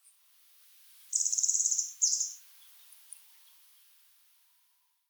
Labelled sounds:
Grey-headed Canary-flycatcher (Culicicapa ceylonensis)
- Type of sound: alarm call
- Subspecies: calochrysea
- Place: Ban Na Seuk forest, Thaphangthong, Savannakhet, Laos
- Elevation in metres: 170
- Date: 2022-01-29 07:00